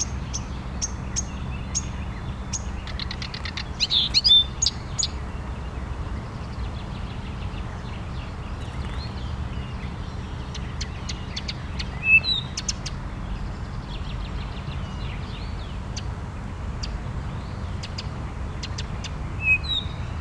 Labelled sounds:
Blyth's Reed Warbler (Acrocephalus dumetorum)
- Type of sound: song